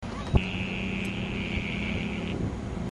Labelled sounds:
South American Tern (Sterna hirundinacea)
- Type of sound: call
- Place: Laguna de José Ignacio, Maldonado, Uruguay
- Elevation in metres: 00
- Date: 2007-09-08 16:15